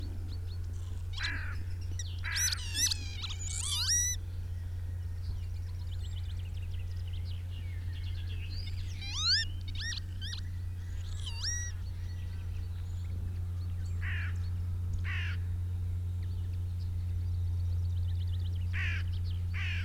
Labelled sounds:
Northern Lapwing (Vanellus vanellus)
- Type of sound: flight call, song, wing beats
- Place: Ryedale District (near West Lutton), North Yorkshire, England, United Kingdom
- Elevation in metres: 110
- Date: 2011-04-03 07:07